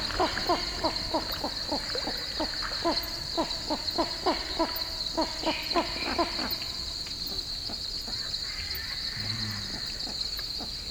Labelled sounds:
Raja Shelduck (Radjah radjah)
- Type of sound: call